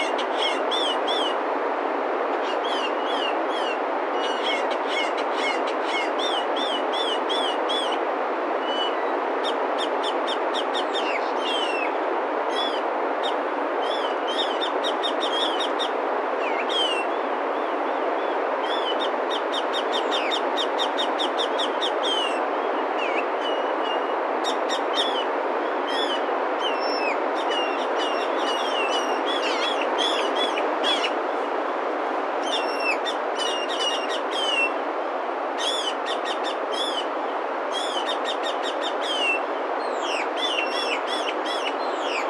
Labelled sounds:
Southern Mountain Cacique (Cacicus chrysonotus)
- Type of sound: call